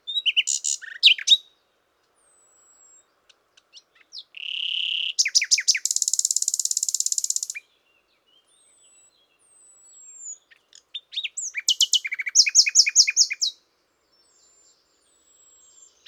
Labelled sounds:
Common Nightingale (Luscinia megarhynchos)
- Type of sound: song